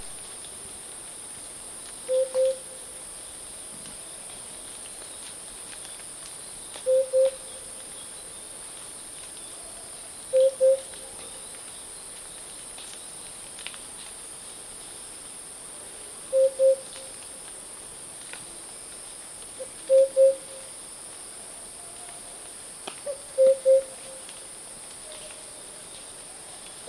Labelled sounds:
Sunda Cuckoo (Cuculus lepidus)
- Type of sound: song
- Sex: male
- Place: Gede Pangrango National Park, West Java Province, Java, Indonesia
- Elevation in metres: 1700
- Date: 2015-04-18 09:30